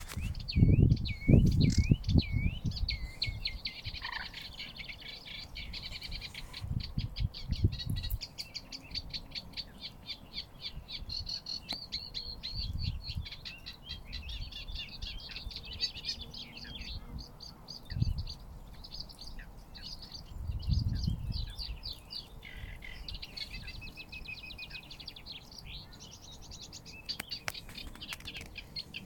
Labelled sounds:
Eurasian Reed Warbler (Acrocephalus scirpaceus)
- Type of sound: song
- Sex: male
- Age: adult
- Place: Skinflats Lagoon, Falkirk, Scotland, United Kingdom
- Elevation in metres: 0
- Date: 2020-08-14 09:19